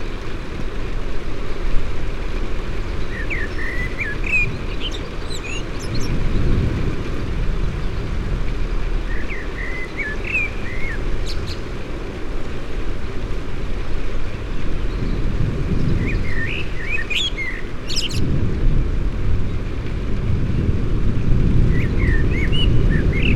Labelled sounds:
Common Blackbird (Turdus merula)
- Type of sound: song